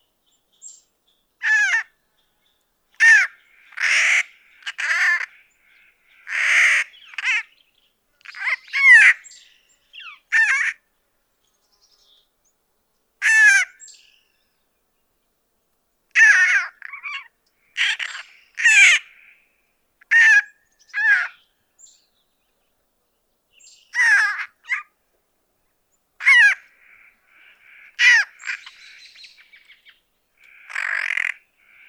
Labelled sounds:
Clark's Nutcracker (Nucifraga columbiana)
- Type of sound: whisper song and calls